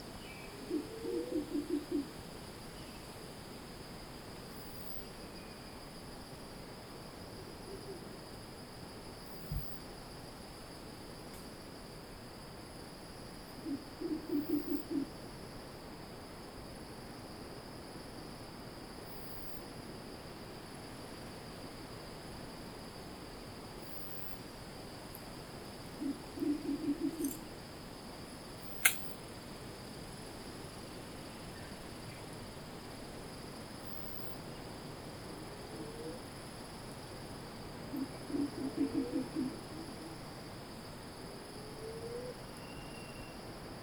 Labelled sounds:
Vanuatu Imperial Pigeon (Ducula bakeri)
- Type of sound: call
- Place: Espiritu Santo (near Nokowula), Sanma Province, Vanuatu
- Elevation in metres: 1300
- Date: 2021-08-31 14:27